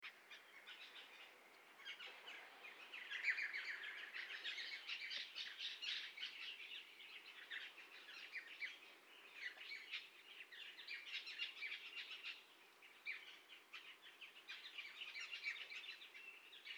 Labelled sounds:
Masked Laughingthrush (Pterorhinus perspicillatus)
- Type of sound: call
- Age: adult
- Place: Luojing Water Conservation Forest, Shanghai, China
- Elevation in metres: 0
- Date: 2020-05-16 09:26
- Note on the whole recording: 群体喧闹场景